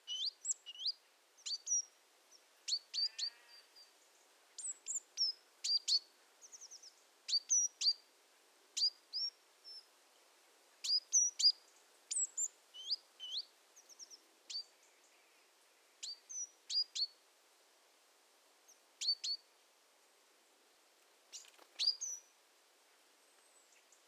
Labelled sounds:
Great Tit (Parus major)